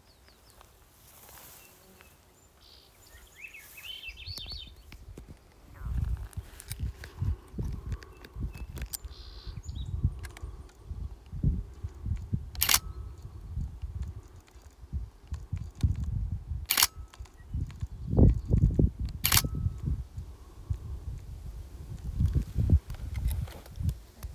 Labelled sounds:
Swainson's Thrush (Catharus ustulatus)
- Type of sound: song